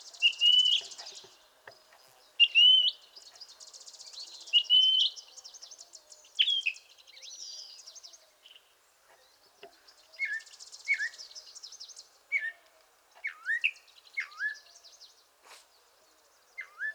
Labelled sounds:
Northern Mockingbird (Mimus polyglottos)
- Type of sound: imitation, song
- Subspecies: polyglottos
- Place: Guadalupe Hidalgo, Soledad Etla, Oaxaca, Mexico
- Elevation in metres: 1600
- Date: 2022-05-24 09:04
- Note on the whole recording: wildtronics mono amplified Tascam Dr05 ciccadas singing